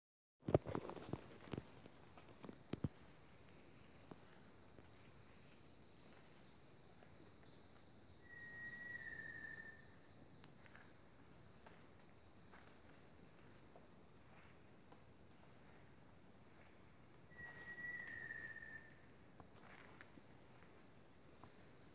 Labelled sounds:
Little Tinamou (Crypturellus soui)
- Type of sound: song
- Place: El Paujil ProAves reserve, Colombia
- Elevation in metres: 240
- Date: 2016-07-23 07:00